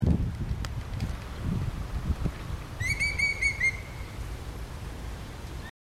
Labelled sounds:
Eurasian Whimbrel (Numenius phaeopus)
- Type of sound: flight call
- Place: Jinshitan, Dalian, Liaoning, China
- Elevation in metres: 10
- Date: 2012-05-13